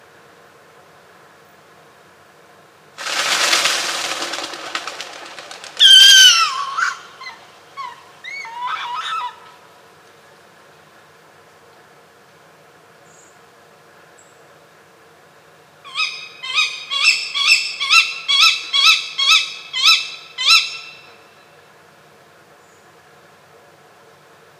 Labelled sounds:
Tawny Owl (Strix aluco)
- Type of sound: call, duet, subsong
- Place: Montpellier, Hérault, Occitanie, France
- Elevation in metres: 40
- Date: 2022-10-25 04:32
- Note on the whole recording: common wood pigeon flying off